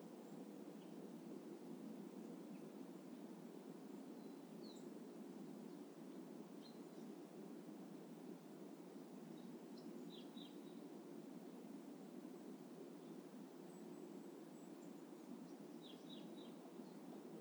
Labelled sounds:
Marsh Tit (Poecile palustris)
- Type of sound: call